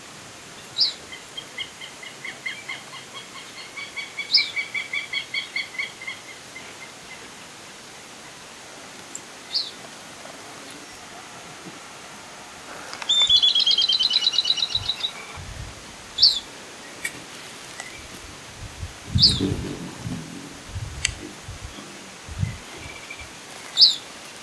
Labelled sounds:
Southern Beardless Tyrannulet (Camptostoma obsoletum)
- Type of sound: call, song
- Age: adult
- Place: Santa Rita do Novo Destino, Goiás, Chácara Jayrson, Brazil
- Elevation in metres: 500
- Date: 2022-04-29 10:10